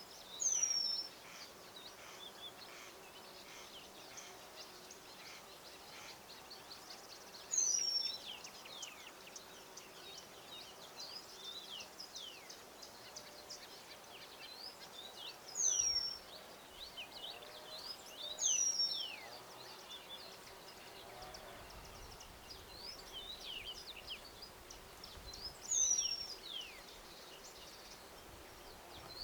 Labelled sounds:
Eurasian Penduline Tit (Remiz pendulinus)
- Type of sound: call-song